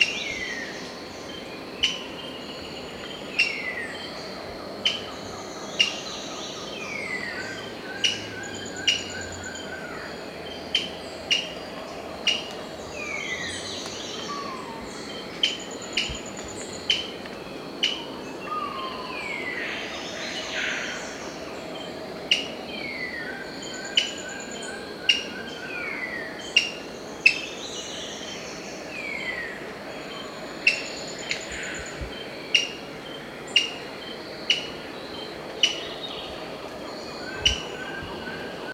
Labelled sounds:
Snethlage's Tody-Tyrant (Hemitriccus minor)
- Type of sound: call